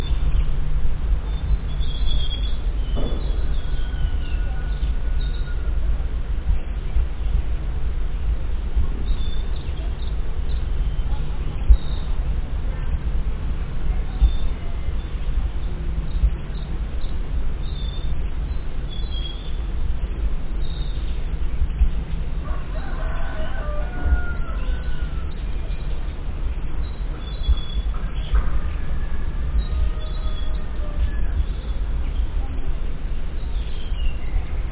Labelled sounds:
Alström's Warbler (Phylloscopus soror)
- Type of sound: call
- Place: Guangxi province, Yizhou, Beishanzhen, Shizi mountain, China
- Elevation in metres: 280
- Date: 2011-04-14